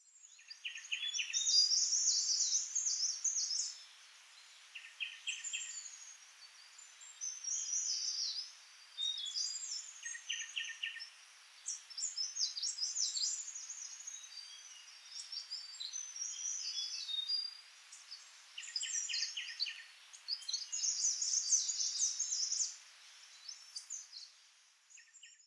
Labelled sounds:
Blyth's Leaf Warbler (Phylloscopus reguloides)
- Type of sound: song
- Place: Nam Kat Yorla Pa (waterfall road), Oudomxay, Laos
- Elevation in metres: 800
- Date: 2021-03-08 06:45
- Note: Not seen singing but several were present in the area; ID based on sound recording, not 100% certain - opinions welcome. Sulphur-breasted Warbler at 0:06